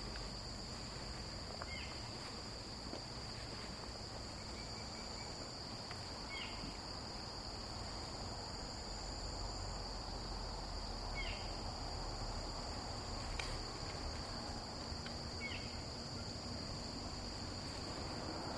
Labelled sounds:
Barred Cuckooshrike (Coracina lineata)
- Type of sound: call